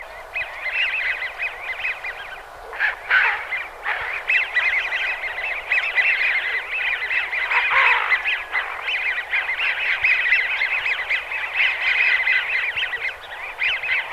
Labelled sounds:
American Wigeon (Mareca americana)
- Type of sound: call
- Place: Wilcox lake area, AZ, United States
- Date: 2007-02-18 16:20
- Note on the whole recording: ID certainty 100%. (Archiv. tape 500 side A track 381 seq. A)